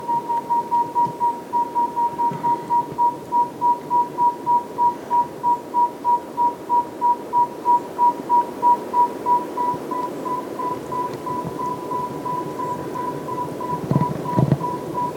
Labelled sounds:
Northern Saw-whet Owl (Aegolius acadicus)
- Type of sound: begging call, song
- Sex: female, male
- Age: adult
- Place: Cedar Spring, San Gabriel Mountains, Los Angeles County, California, United States
- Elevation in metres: 2100
- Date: 2020-05-12 19:54
- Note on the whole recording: Male advertising toots and faint female begging calls at a nest cavity in a dead white fir. Habitat: open forest with white fir, Jeffrey pine, sugar pine, and incense cedar. Edits: trimmed and normalized to -3 dB. Equipment: Sound Devices MixPre 3, Sennheiser ME62, and a Telinga 22 inch parabola hand-held